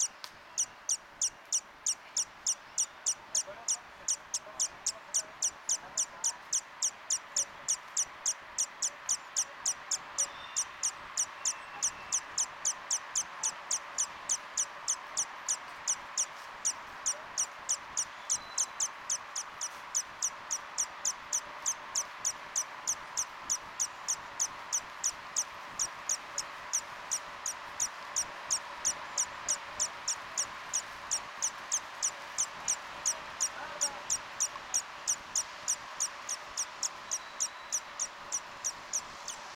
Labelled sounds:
Berylline Hummingbird (Saucerottia beryllina)
- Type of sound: call